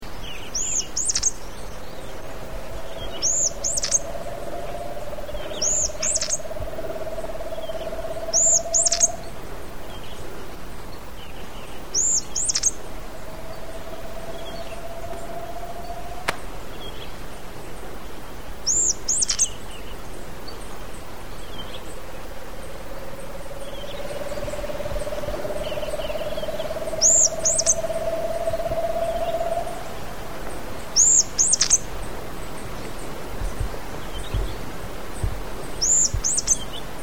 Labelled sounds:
Tawny-rumped Tyrannulet (Phyllomyias uropygialis)
- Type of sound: song
- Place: Río Milluni low camp, near Titi Amaya; Inquisivi, La Paz, Bolivia
- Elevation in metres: 3100
- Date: 1993-11-21 6:00
- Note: Not seen. Treeline, steep slope. Open forest